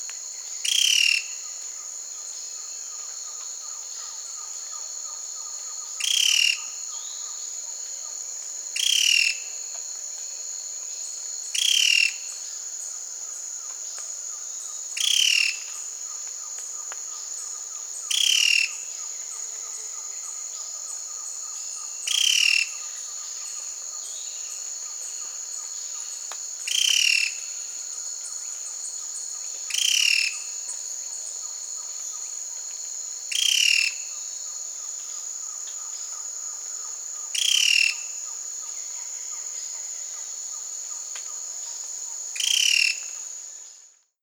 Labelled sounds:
Snethlage's Tody-Tyrant (Hemitriccus minor)
- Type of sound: call, song
- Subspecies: pallens
- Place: Reserva Natural Palmarí, Rio Javarí, AM, Brazil
- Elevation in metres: 80
- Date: 2018-09-16 08:30